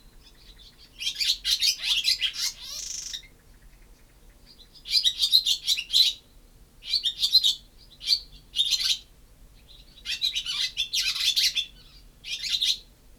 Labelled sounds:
Barn Swallow (Hirundo rustica)
- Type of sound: call